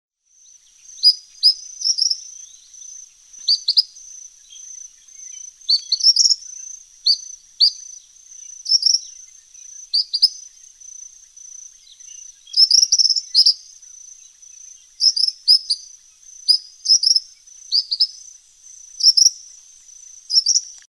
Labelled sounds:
Tropical Kingbird (Tyrannus melancholicus)
- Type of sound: song
- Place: Soldier's Monument area, Bolivar, Venezuela
- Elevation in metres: 1200
- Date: 2002-07-25 17:00
- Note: ID certainty 100%. (Archiv. tape 153 side A track 12 seq. A)